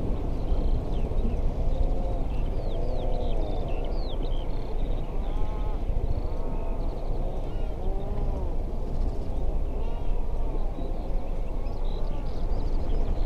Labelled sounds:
Atlantic Puffin (Fratercula arctica)
- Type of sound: song
- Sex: female, male
- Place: Skokholm Island, Pembrokeshire, Wales, United Kingdom
- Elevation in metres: 30
- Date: 2016-05-16 19:30